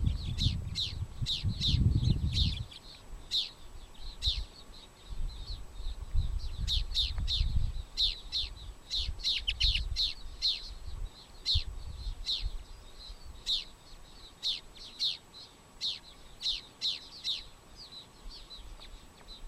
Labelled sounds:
Brandt's Mountain Finch (Leucosticte brandti)